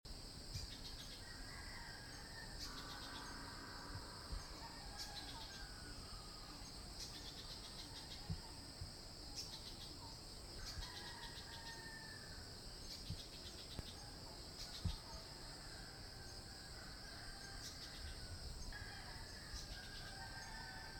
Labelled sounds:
Little Spiderhunter (Arachnothera longirostra)
- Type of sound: alarm call
- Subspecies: prillwitzi
- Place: Payangan, Kabupaten Gianyar, Bali, Indonesia
- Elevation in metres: 700
- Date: 2015-10-23 09:00
- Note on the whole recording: in open forest area